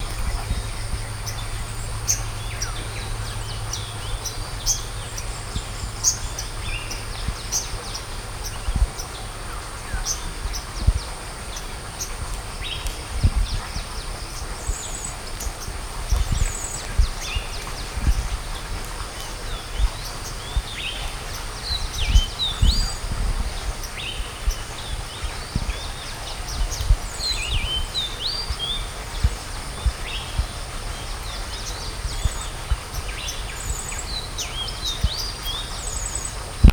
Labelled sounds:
Yellow-vented Flowerpecker (Dicaeum chrysorrheum)
- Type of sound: call
- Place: Taman Negara, Sungai Relau, Merapoh, Pahang, Malaysia
- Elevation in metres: 180
- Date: 2024-04-06 07:27